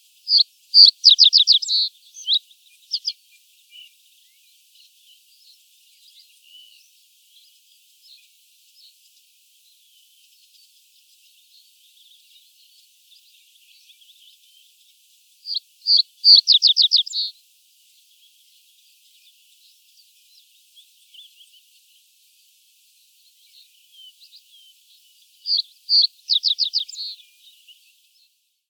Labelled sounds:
Common Reed Bunting (Emberiza schoeniclus)
- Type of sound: song